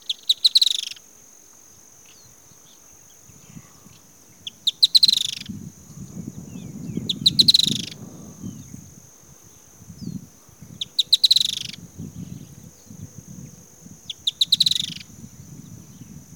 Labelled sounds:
Firewood-gatherer (Anumbius annumbi)
- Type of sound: song
- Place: Capão Alto, Santa Catarina, Brazil
- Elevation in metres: 1000
- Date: 2019-01-31 08:30
- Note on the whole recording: Pair perched atop a small tree in a brejo